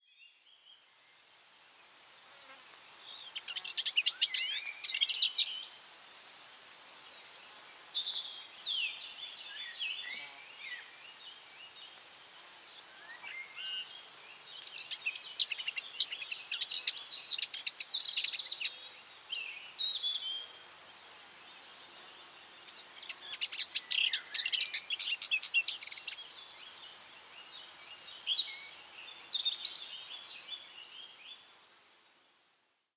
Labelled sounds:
Eastern Subalpine Warbler (Curruca cantillans)
- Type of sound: song
- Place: Macchia da Sole, TE, Italy
- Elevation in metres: 850
- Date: 2017-06-24 10:00
- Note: Singing in a clearing